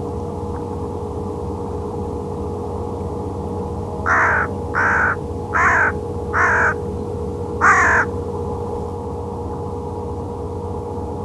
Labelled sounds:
Hooded Crow (Corvus cornix)
- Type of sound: call